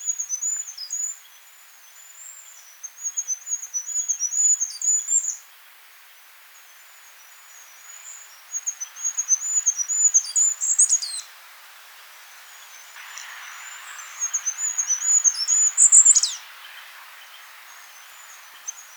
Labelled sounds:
Goldcrest (Regulus regulus)
- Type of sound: song